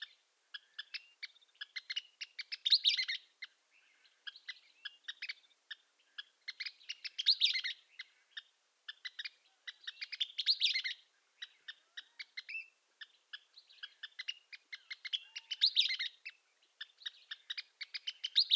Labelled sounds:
Western Kingbird (Tyrannus verticalis)
- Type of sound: dawn song